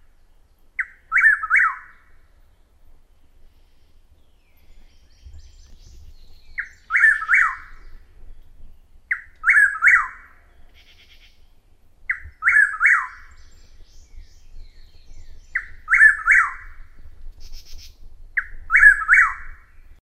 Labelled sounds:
Chuck-will's-widow (Antrostomus carolinensis)
- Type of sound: song